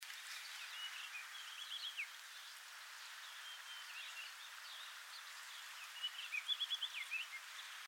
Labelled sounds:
Blue Rock Thrush (Monticola solitarius)
- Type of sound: song
- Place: Troodos_Bolanical Garden, Cyprus
- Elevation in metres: 1300
- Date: 2022-04-23 14:30